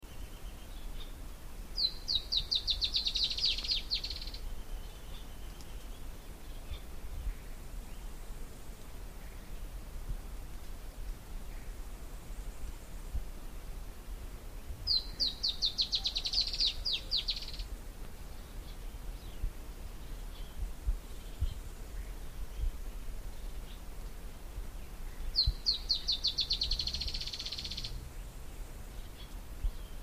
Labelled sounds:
Dusky-tailed Antbird (Drymophila malura)
- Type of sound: song
- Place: Barra do Monte Alegre, Chapecó, Santa Catarina, Brazil
- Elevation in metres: 385
- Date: 2008-10-01
- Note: male and female